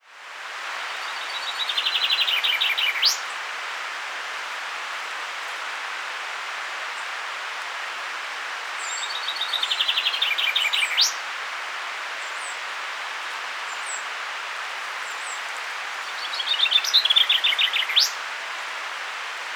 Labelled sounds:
Common Chaffinch (Fringilla coelebs)
- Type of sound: song
- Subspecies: maderensis
- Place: Nogueira, Parque Natural do Ribeiro Frio, Madeira, Portugal
- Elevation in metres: 460
- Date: 2016-04-29 11:05